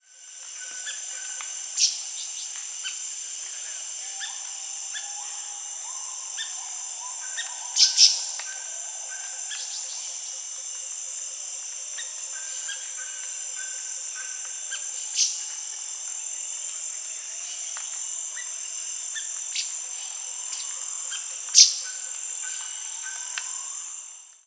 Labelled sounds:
Streaked Bulbul (Ixos malaccensis)
- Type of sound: call, song
- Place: Panti Bird Sanctuary, Johor, Malaysia
- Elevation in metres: 10
- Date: 2018-09-30 09:00